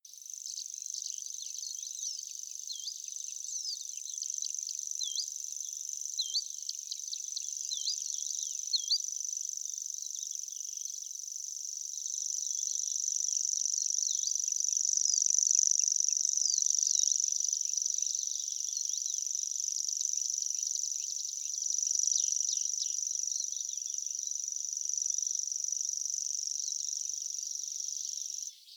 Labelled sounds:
Common Grasshopper Warbler (Locustella naevia)
- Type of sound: song
- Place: Gedser, Kroghage, Denmark
- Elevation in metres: 2
- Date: 2010-06-05 04:48
- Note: Aggressive filtering option 'high pass' used in Audacity. In addition, a volume increase applied